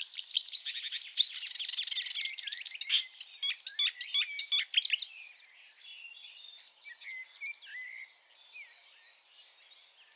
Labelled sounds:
Marsh Warbler (Acrocephalus palustris)
- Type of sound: song